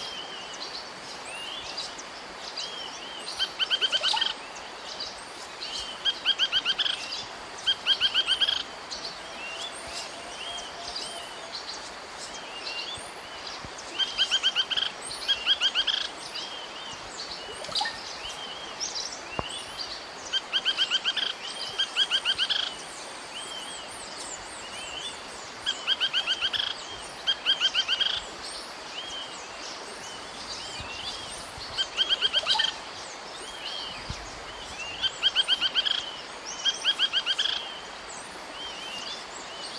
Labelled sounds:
Dark-breasted Spinetail (Synallaxis albigularis)
- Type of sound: call